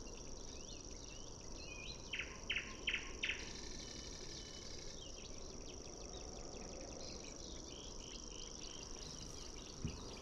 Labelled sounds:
Marsh Warbler (Acrocephalus palustris)